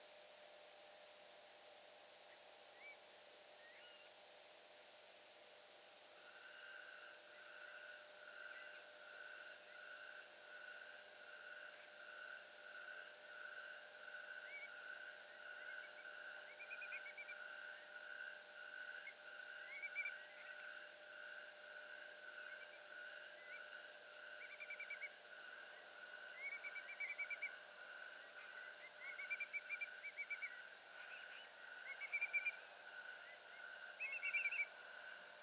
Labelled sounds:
Eurasian Whimbrel (Numenius phaeopus)
- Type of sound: flight call, nocturnal flight call
- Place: Aljarafe (near Sanlúcar la Mayor), Sevilla, Andalucía, Spain
- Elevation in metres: 140
- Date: 2024-04-03 01:55